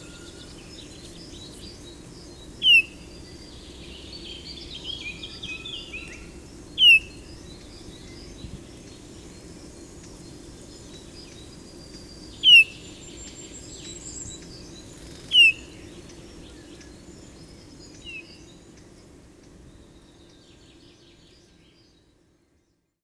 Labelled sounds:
Eurasian Bullfinch (Pyrrhula pyrrhula)